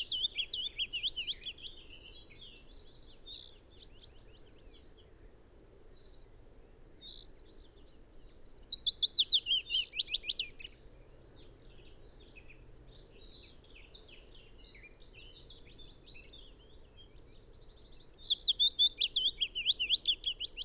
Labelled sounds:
Willow Warbler (Phylloscopus trochilus)
- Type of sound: song